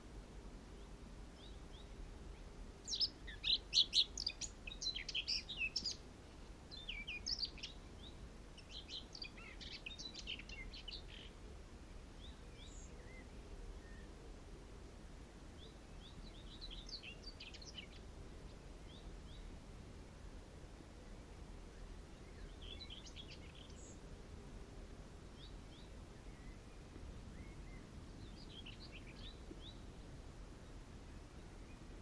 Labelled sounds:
Common Whitethroat (Curruca communis)
- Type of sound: call, song
- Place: Region Hannover (near Uetze), Niedersachsen, Germany
- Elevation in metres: 60
- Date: 2021-04-30 20:20